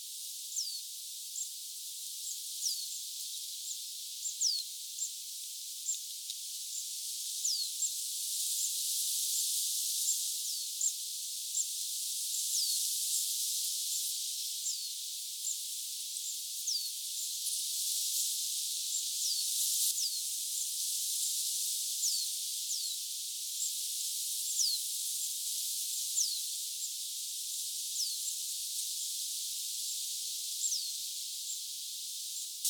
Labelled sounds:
Common Reed Bunting (Emberiza schoeniclus)
- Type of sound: call
- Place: Fleury, Aude, Languedoc-Roussillon, France
- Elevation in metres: 0
- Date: 2015-05-24 09:00